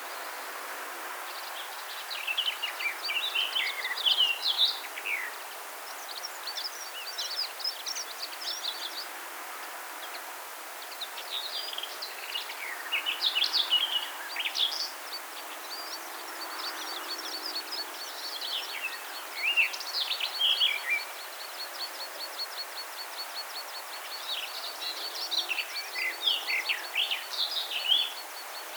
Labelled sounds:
Garden Warbler (Sylvia borin)
- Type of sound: song
- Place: Alpe Portla, Vorarlberg, Austria
- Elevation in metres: 1800
- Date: 2021-06-15 10:15